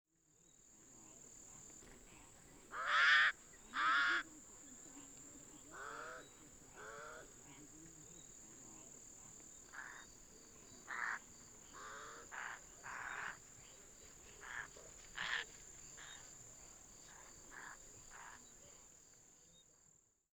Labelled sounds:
Pied Crow (Corvus albus)
- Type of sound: call
- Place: Isalo National Park, Isalo, Madagascar
- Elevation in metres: 800
- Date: 2015-11-03 05:19